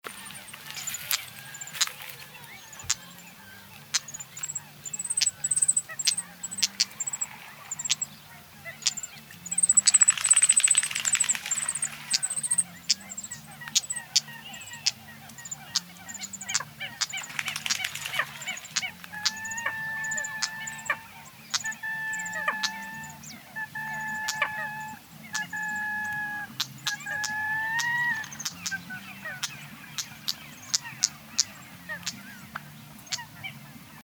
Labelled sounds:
Wren-like Rushbird (Phleocryptes melanops)
- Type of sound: call
- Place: Lago Pellegrini, General Roca, Río Negro, Argentina
- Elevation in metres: 280
- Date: 2019-01-12 12:30